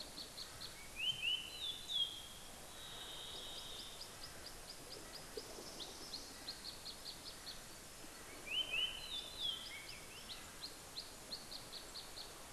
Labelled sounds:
Sooty Fox Sparrow (Passerella unalaschcensis)
- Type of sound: song
- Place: House Island, Haida Gwaii, British Columbia, Canada
- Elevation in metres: 30
- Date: 2013-07-09 06:30
- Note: SM2, not modified